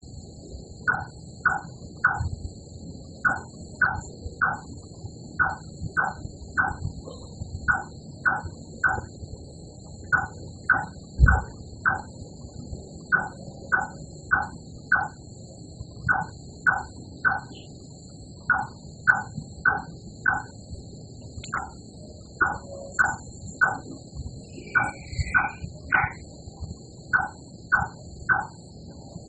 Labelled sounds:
Large-tailed Nightjar (Caprimulgus macrurus)
- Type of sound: call
- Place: Kecamatan Bogor Barat (near Bogor), Kota Bogor, Jawa Barat, Indonesia
- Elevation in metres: 190
- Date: 2021-04-10 18:30